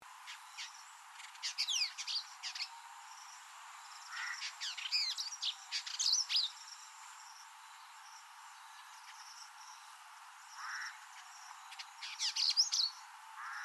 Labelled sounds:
Zambezi Indigobird (Vidua codringtoni)
- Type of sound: imitation, song, song & mimicry
- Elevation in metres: 983
- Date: 2009-05-09 16:00